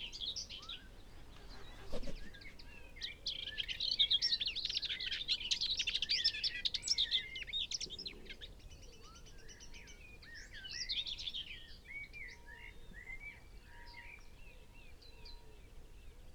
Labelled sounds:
Lesser Whitethroat (Curruca curruca)
- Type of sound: song